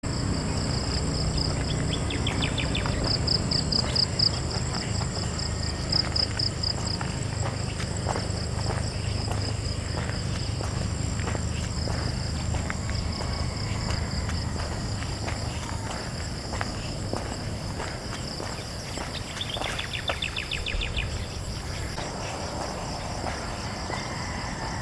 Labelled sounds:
Striated Grassbird (Megalurus palustris)
- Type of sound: call
- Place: Puerto Galera, Oriental Mindoro, MIMAROPA, Philippines
- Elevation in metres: 340
- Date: 2016-10-20 08:00